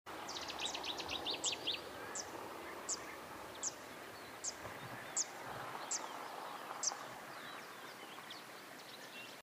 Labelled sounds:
Zitting Cisticola (Cisticola juncidis)
- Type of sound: song
- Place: parque del tamarguillo, sevilla, andalucía, Spain
- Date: 2015-05-08